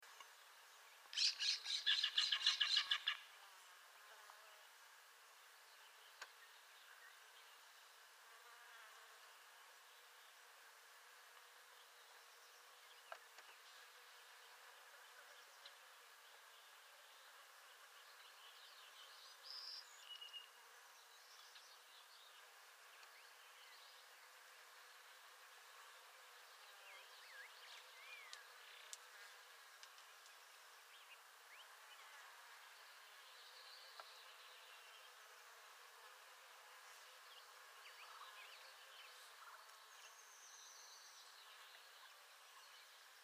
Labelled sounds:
California Scrub Jay (Aphelocoma californica)
- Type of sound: call
- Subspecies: obscura
- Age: adult
- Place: Mike's Sky Rancho, Sierra San Pedro Martir, Baja California, Mexico
- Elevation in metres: 1200
- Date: 2021-05-18 07:58
- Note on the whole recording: occasional calls from three birds perched up on small pinyon pines in chaparral; call at 1:14 is followed by a rattle